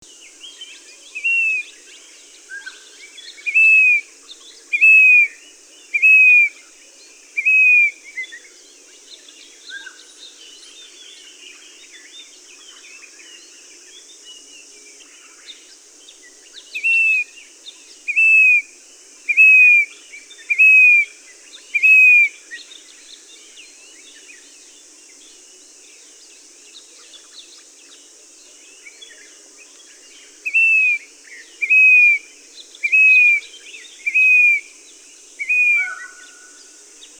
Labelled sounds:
Grey-bellied Cuckoo (Cacomantis passerinus)
- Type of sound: call
- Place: Nagoa (near Verna), South Goa, Goa, India
- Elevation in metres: 20
- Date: 2009-05-21 08:00